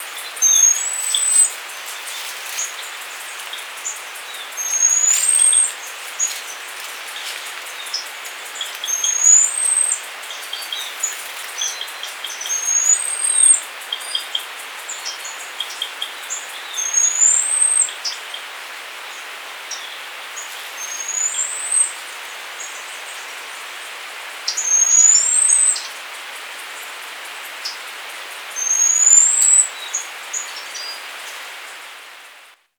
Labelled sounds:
Black-streaked Puffbird (Malacoptila fulvogularis)
- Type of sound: song
- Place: Kosñipata (near Las Cruces), Provincia de Paucartambo, Cuzco, Peru
- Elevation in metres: 2000
- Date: 2021-09-22 08:30